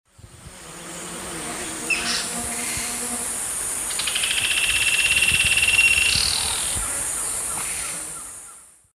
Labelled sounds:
Yellow-billed Jacamar (Galbula albirostris)
- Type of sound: song
- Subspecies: chalcocephala
- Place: Sucumbíos: Pañacocha, left (n) bank Río Napo, Ecuador
- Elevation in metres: 230
- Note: Moore et al. 2013: Bird Sounds of Ecuador DVD Agitated bird